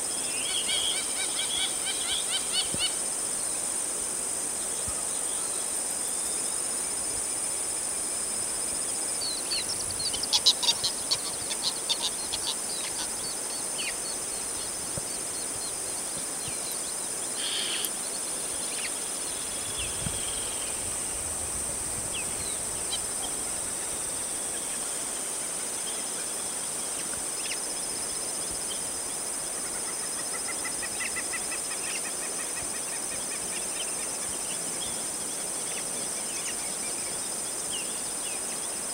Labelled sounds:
Wattled Jacana (Jacana jacana)
- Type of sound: call